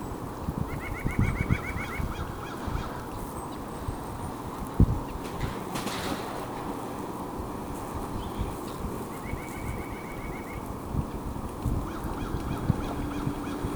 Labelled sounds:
White-breasted Nuthatch (Sitta carolinensis)